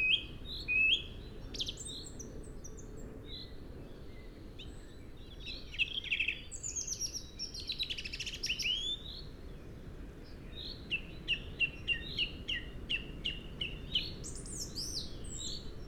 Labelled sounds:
Song Thrush (Turdus philomelos)
- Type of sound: song